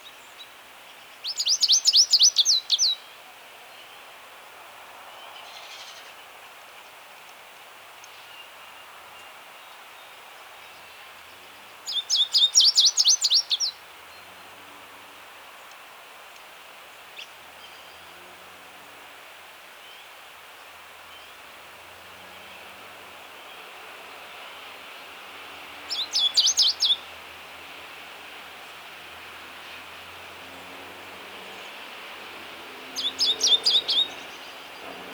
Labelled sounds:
American Goldfinch (Spinus tristis)
- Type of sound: song